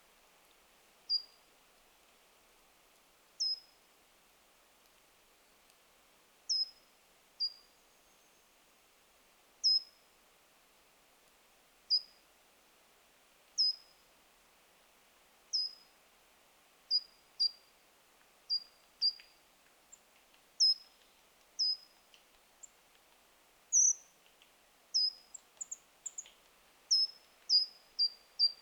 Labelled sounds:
Short-toed Treecreeper (Certhia brachydactyla)
- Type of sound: call, song
- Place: Gmina Ostrów, Ropczyce-Sędziszów County, Podkarpackie Voivodeship, Poland
- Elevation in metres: 200
- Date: 2021-03-14 12:10
- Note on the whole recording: probably 2 males